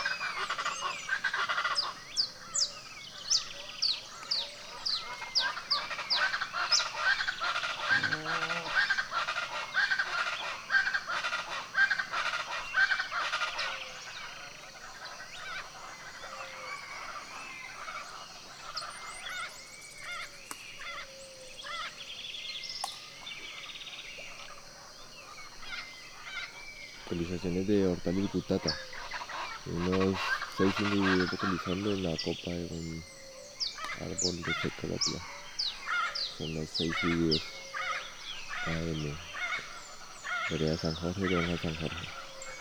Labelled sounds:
Speckled Chachalaca (Ortalis guttata)
- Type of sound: song